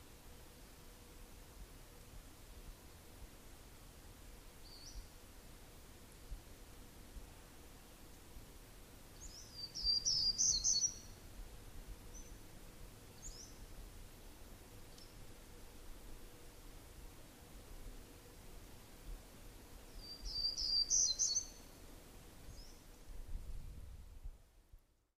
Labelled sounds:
Townsend's Warbler (Setophaga townsendi)
- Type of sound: song